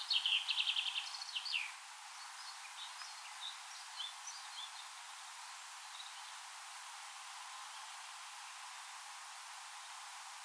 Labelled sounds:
Common Chaffinch (Fringilla coelebs)
- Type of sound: song